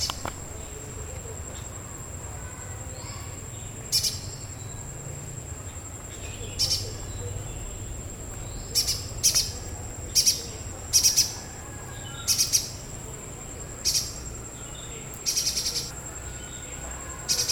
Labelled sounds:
Streaky-breasted Spiderhunter (Arachnothera affinis)
- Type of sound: call
- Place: Meru Betiri National Park Java, Indonesia
- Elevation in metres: 5
- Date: 2017-09-08 12:30